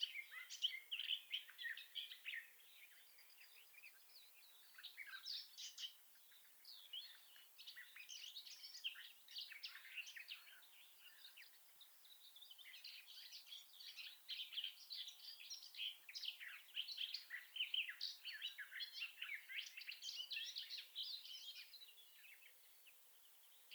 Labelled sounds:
Garden Warbler (Sylvia borin)
- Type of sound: song